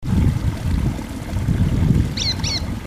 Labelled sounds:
Aberdare Cisticola (Cisticola aberdare)
- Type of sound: call
- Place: Fishing Lodge, Aberdares National Park, Kenya
- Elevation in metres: 3000
- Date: 2011-06-12